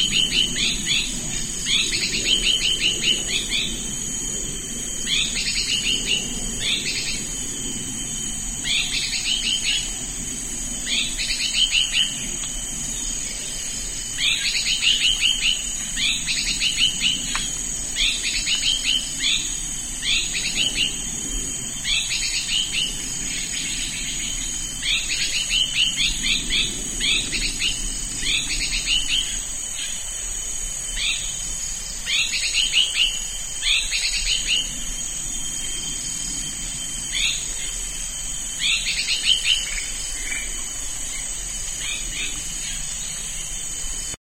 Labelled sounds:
Hairy-backed Bulbul (Tricholestes criniger)
- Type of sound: song